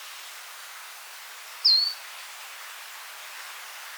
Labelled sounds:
Coal Tit (Periparus ater)
- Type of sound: call
- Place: Valleraugue, Gard, Occitanie, France
- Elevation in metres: 1400
- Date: 2017-07-14 10:00